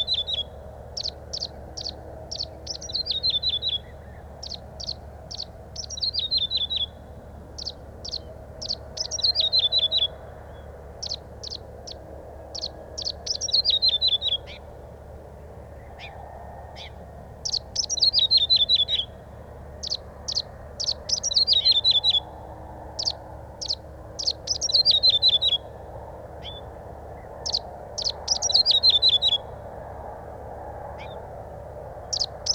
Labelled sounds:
Streaked Scrub Warbler (Scotocerca inquieta)
- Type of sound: song